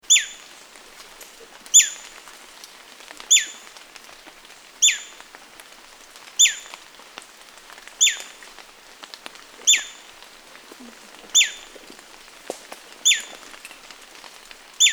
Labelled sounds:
Russet-winged Spadebill (Platyrinchus leucoryphus)
- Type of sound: chamado
- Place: PE Intervales, Ribeirao Grande, São Paulo, Brazil
- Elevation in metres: 950
- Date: 2016-05-18 09:35